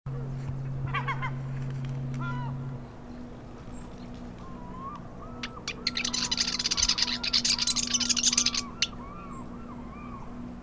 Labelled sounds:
Marsh Wren (Cistothorus palustris)
- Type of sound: juvenile male Recorded on a Marantz PMD661 recorder using a Sennheiser ME66 microphone. playback-used:no